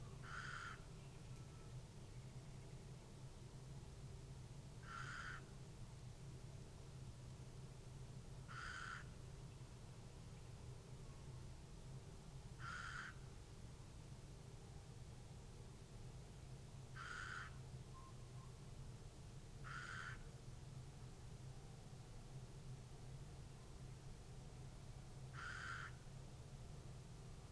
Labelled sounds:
Little Owl (Athene noctua)
- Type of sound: call
- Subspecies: vidalii
- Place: Great Britain (near Helperthorpe), North Yorkshire, England, United Kingdom
- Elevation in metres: 70
- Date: 2019-04-21 04:22
- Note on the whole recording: Little owl call ... not filtered ... pre-amped mics in SASS ... background noise ... taken from extended recording ... recorded close to nest site ... male call 2:02